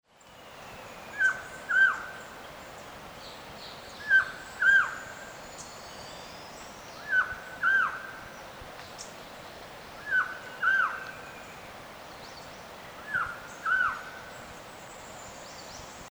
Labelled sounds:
Crested Quetzal (Pharomachrus antisianus)
- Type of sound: song
- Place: Cabañas San Isidro, Cosanga, Napo, Ecuador
- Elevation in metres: 2000
- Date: 1998-10-14